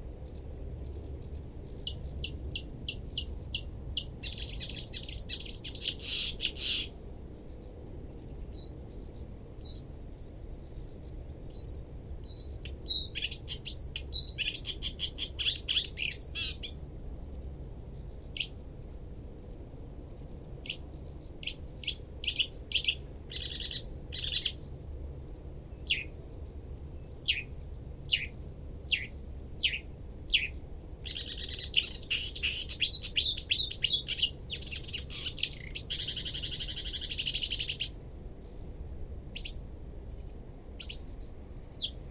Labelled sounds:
Marsh Warbler (Acrocephalus palustris)
- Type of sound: song